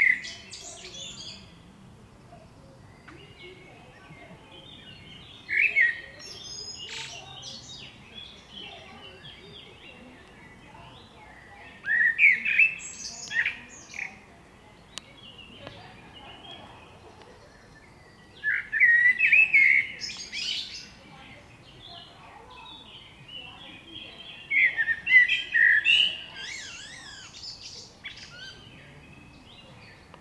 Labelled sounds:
Common Blackbird (Turdus merula)
- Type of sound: song